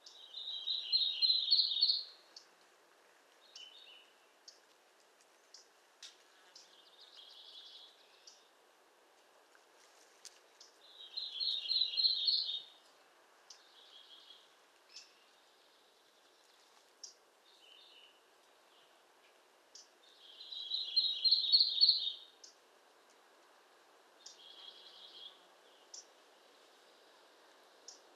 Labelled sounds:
Painted Whitestart (Myioborus pictus)
- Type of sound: song